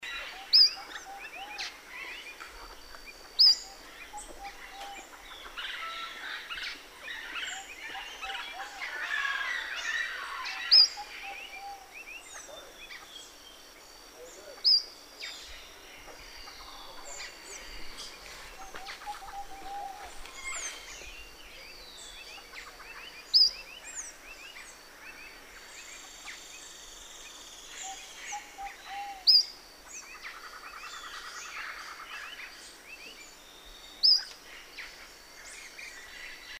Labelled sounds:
Tropical Pewee (Contopus cinereus)
- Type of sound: call
- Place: Chan Chich lodge, Belize
- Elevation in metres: 140
- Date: 2019-03-08 06:32